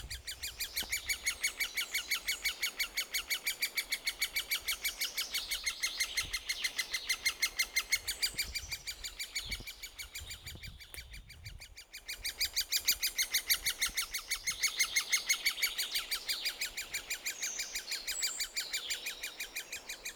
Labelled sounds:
Great Spotted Woodpecker (Dendrocopos major)
- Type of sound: begging call
- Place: Poznań, Poznań, Wielkopolskie, Poland
- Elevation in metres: 160
- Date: 2020-05-23 10:00